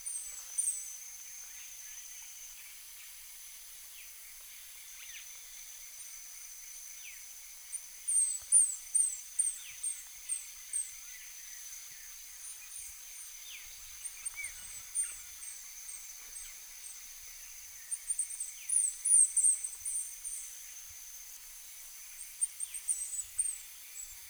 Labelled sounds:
Grauer's Broadbill (Pseudocalyptomena graueri)